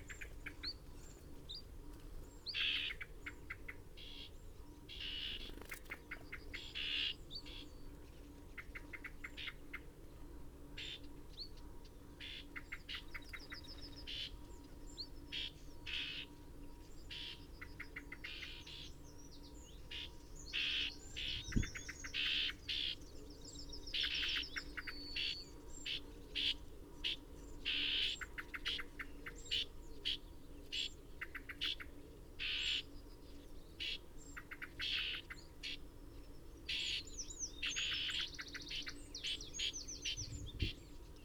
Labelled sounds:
Common Whitethroat (Curruca communis)
- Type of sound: call